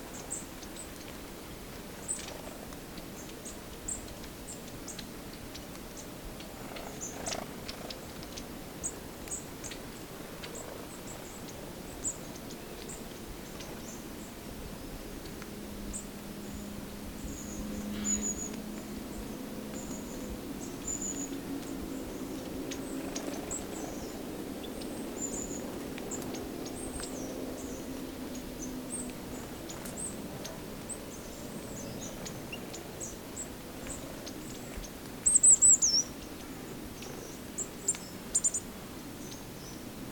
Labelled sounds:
Long-tailed Tit (Aegithalos caudatus)
- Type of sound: call